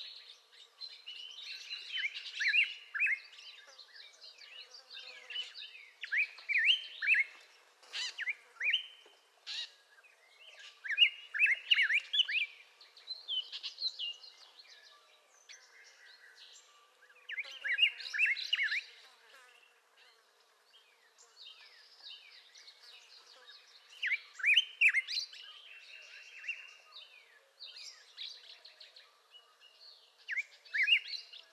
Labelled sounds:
Yellow Grosbeak (Pheucticus chrysopeplus)